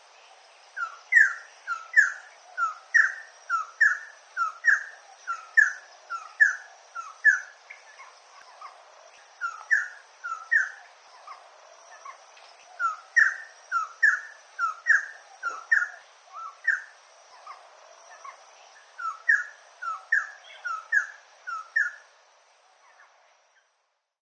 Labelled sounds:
Ruddy Kingfisher (Halcyon coromanda)
- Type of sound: song